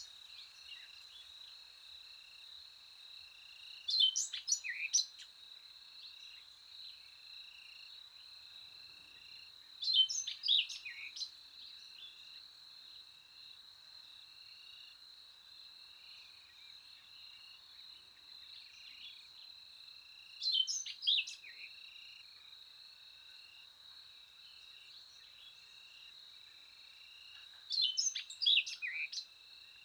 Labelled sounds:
Orange-billed Nightingale-Thrush (Catharus aurantiirostris)
- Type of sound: song